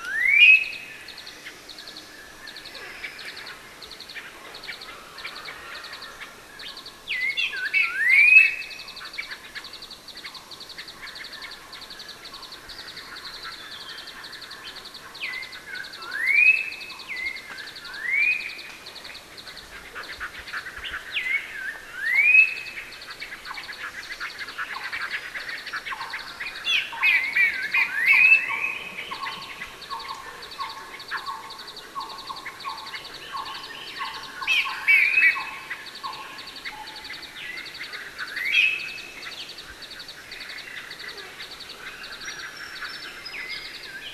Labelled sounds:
Tanzanian Illadopsis (Illadopsis distans)